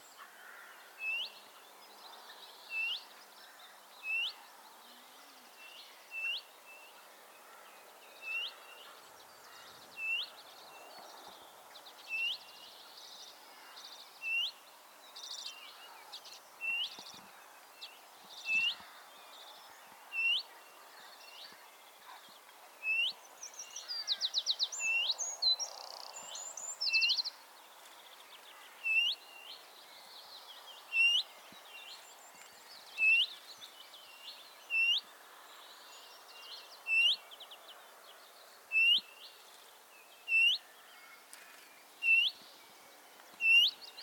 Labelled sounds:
Willow Warbler (Phylloscopus trochilus)